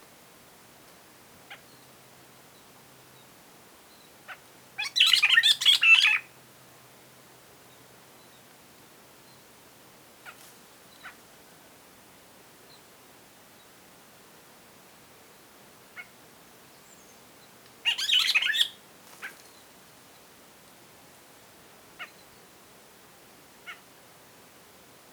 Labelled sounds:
Reunion Bulbul (Hypsipetes borbonicus)
- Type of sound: call, song
- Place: Saint-Denis, Saint Denis, France
- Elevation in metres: 1200
- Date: 2014-11-18 09:00